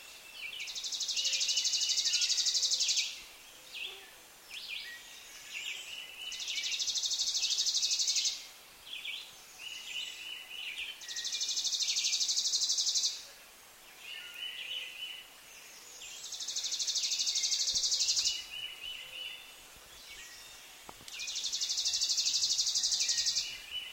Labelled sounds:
Chipping Sparrow (Spizella passerina)
- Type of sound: dawn song?